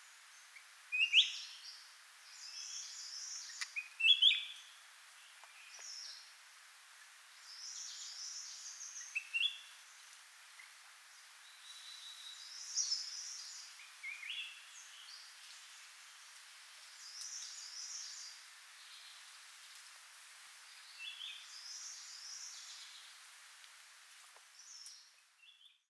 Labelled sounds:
Black-crested Bulbul (Rubigula flaviventris)
- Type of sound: song